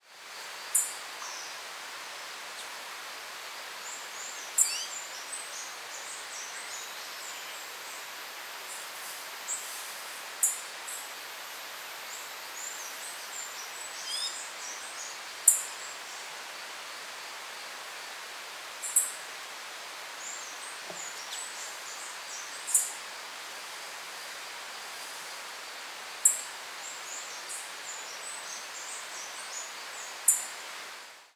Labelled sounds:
Orange-billed Sparrow (Arremon aurantiirostris)
- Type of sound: call
- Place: Otongachi Reserve, Ecuador
- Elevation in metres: 850
- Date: 2023-07-12 09:30